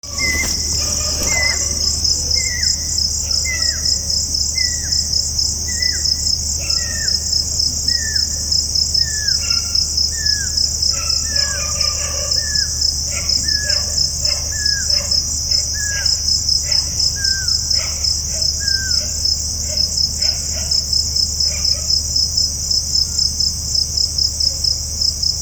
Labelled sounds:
Pearl-spotted Owlet (Glaucidium perlatum)
- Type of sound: call
- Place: Unimaid Garden (near Maiduguri), Jere, Borno, Nigeria
- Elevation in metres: 320
- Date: 2020-09-27 22:00
- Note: Residential area with moderate tree cover. Moonlit night. 26 Celsius. Not windy. Bird made two calls about 90 seconds apart. I caught the second call